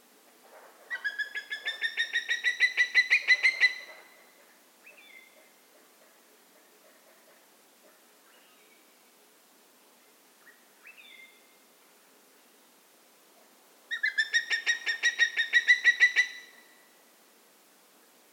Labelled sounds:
Crowned Eagle (Stephanoaetus coronatus)
- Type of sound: call